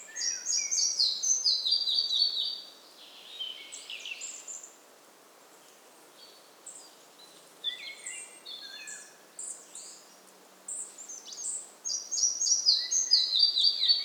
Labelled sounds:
Red-breasted Flycatcher (Ficedula parva)
- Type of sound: song